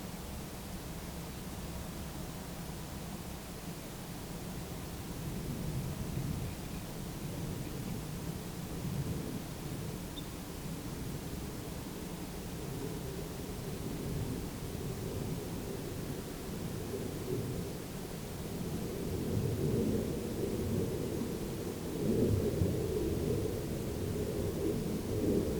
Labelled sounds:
Little Grebe (Tachybaptus ruficollis)
- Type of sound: nocturnal flight call